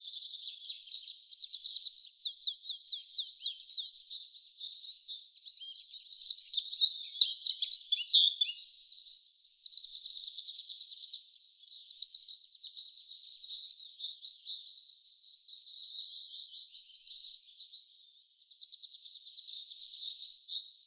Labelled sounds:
Eurasian Blue Tit (Cyanistes caeruleus)
- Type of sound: song
- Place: Siebentischwald, Augsburg, Bavarian Swabia, Bavaria, Germany
- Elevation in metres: 500
- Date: 2011-04-22
- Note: in mixed forest -- Anthus trivialis in the beginning; at 0:14 singing Great Tit